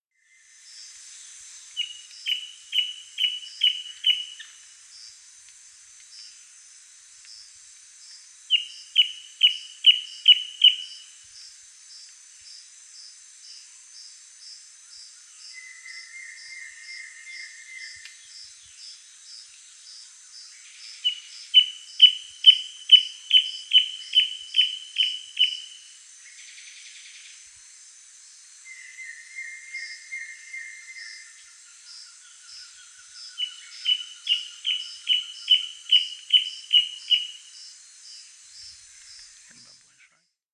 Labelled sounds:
Bamboo Antshrike (Cymbilaimus sanctaemariae)
- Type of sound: ID certainty 100%. (Archiv. tape 543 side A track 63 seq. A)